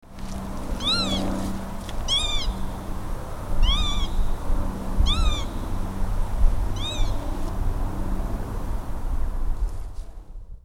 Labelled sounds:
Northern Lapwing (Vanellus vanellus)
- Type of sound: call
- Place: Old Woking, Surrey, England, United Kingdom
- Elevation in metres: 15
- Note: call of a bird flying over in the dark, some plane noise